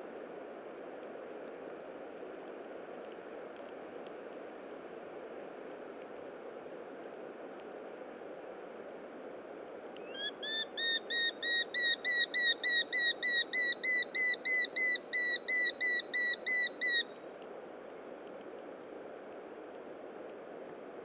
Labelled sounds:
Eurasian Hobby (Falco subbuteo)
- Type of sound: call